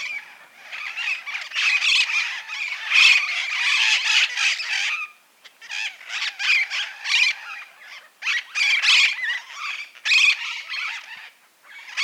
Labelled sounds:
Slender-billed Parakeet (Enicognathus leptorhynchus)